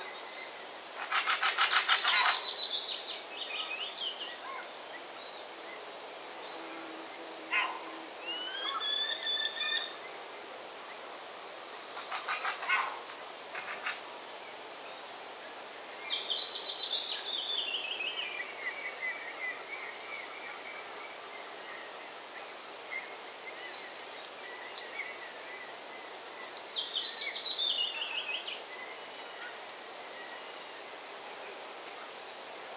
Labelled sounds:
Merlin (Falco columbarius)